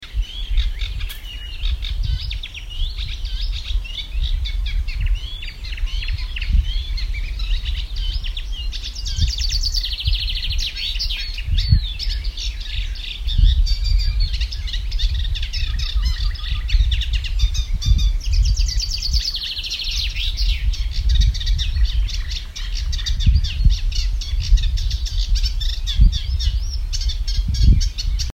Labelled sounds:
Eurasian Reed Warbler (Acrocephalus scirpaceus)
- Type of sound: song
- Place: Ässon, Örebro County, Sweden
- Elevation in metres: 20
- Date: 2019-05-19 18:00